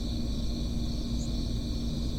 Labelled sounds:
Northern Waterthrush (Parkesia noveboracensis)
- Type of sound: flight call, nocturnal flight call
- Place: Dover, Kent County, Delaware, United States
- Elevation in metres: 10
- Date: 2016-08-20 05:00